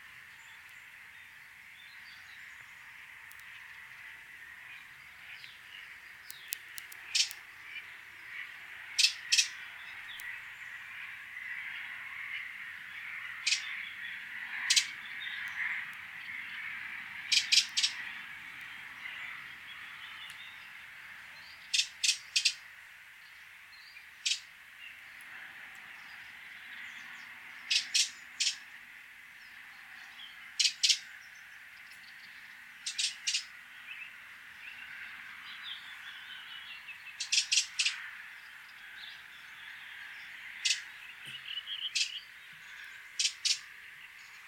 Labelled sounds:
Redwing (Turdus iliacus)
- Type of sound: alarm call